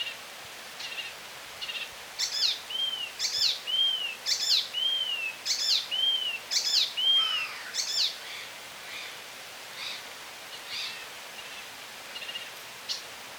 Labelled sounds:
Icterine Warbler (Hippolais icterina)
- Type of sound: song